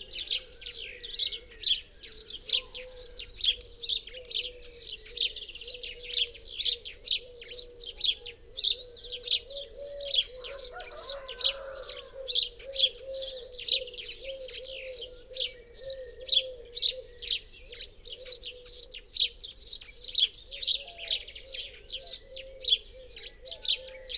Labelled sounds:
House Sparrow (Passer domesticus)
- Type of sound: call